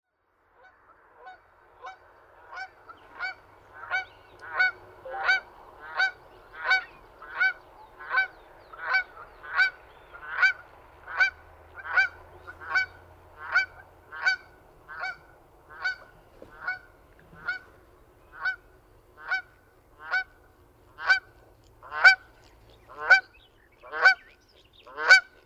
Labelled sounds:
Canada Goose (Branta canadensis)
- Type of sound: flight call
- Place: Stange, Hedmark, Norway
- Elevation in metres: 160
- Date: 2013-06-06 22:00